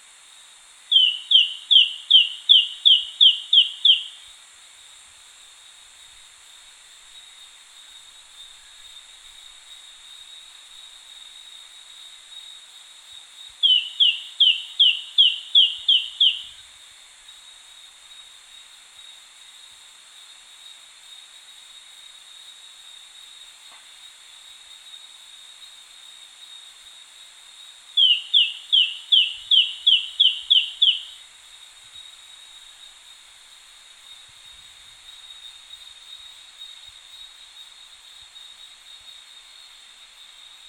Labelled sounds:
Bare-crowned Antbird (Gymnocichla nudiceps)
- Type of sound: song